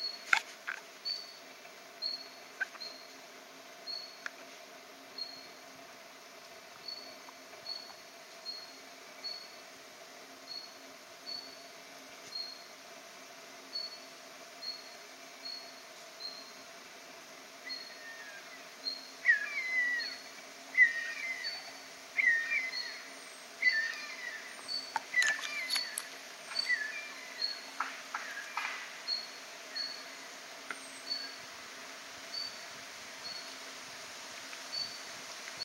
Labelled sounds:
Sakhalin Leaf Warbler (Phylloscopus borealoides)
- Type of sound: call